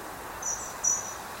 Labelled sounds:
Common Kingfisher (Alcedo atthis)
- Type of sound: flight call
- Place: Dommeilplantsoen, near Genneper Parken, Eindhoven, Noord-Brabant, Netherlands
- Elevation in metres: 20
- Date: 2019-11-14 13:05